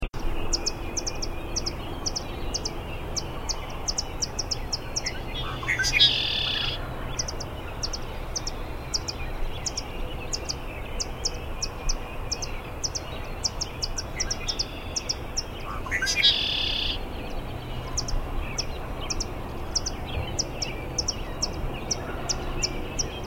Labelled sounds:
Red-winged Blackbird (Agelaius phoeniceus)
- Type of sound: call
- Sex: male
- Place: Palmyra, NJ, United States
- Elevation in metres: 0
- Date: 2008-04-19 08:15